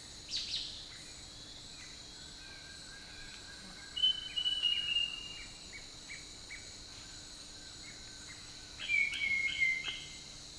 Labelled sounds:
Lawrence's Thrush (Turdus lawrencii)